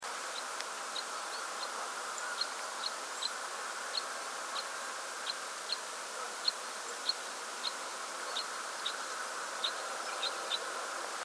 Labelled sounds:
Red Crossbill (Loxia curvirostra)
- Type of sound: flight call
- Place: Vuurtorenvlakte, Vlieland, Netherlands
- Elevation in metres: 10
- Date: 2012-10-20 15:30